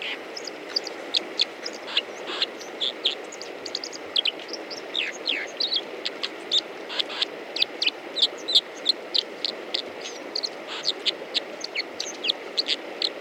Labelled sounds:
White-throated Dipper (Cinclus cinclus)
- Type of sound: song